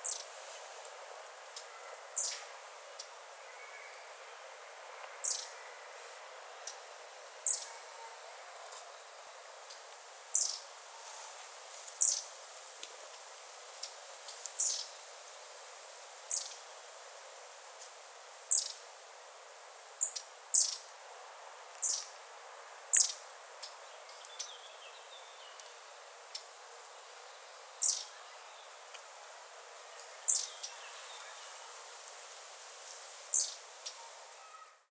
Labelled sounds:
Long-tailed Tit (Aegithalos caudatus)
- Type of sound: call